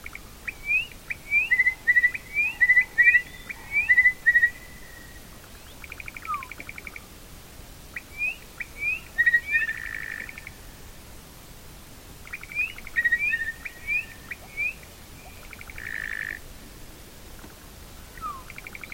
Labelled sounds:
Bokmakierie (Telophorus zeylonus)
- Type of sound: song